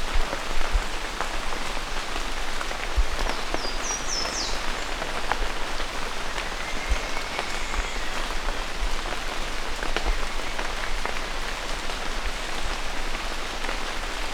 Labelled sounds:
Variegated Antpitta (Grallaria varia)
- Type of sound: song